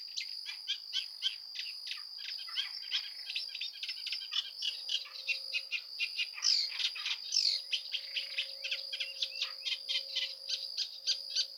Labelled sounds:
Eurasian Reed Warbler (Acrocephalus scirpaceus)
- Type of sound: song